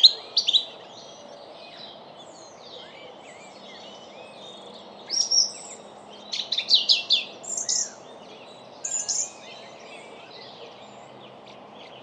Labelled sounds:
Song Thrush (Turdus philomelos)
- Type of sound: song